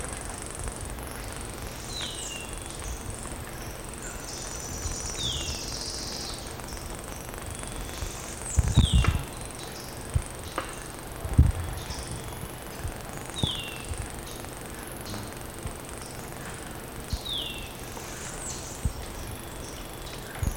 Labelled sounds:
Golden-faced Tyrannulet (Zimmerius chrysops)
- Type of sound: song
- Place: Camp 1 Mirador, Volcan Sumaco, Provincia de Napo, Ecuador
- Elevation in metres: 1600
- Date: 2003-11-06 15:00